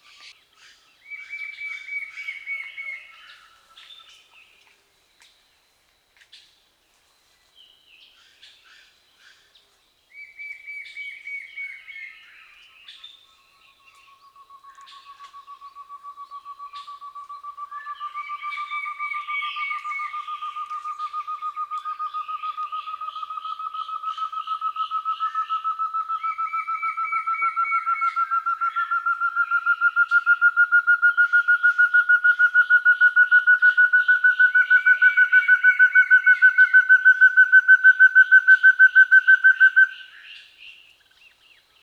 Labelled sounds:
Cryptic Antthrush (Chamaeza meruloides)
- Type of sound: song